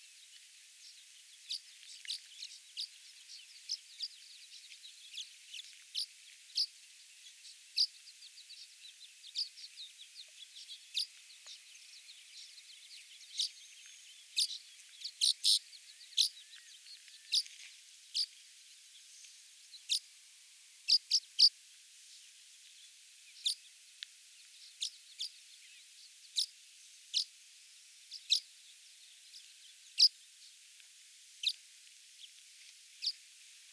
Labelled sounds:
Mangrove Swallow (Tachycineta albilinea)
- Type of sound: call, flight call
- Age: adult
- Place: Topolobampo, Ahome, Sinaloa, Mexico
- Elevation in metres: 40
- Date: 2020-06-03 07:00